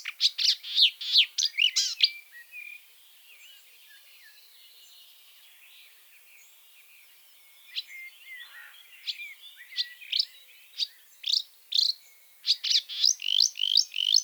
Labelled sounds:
Marsh Warbler (Acrocephalus palustris)
- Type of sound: song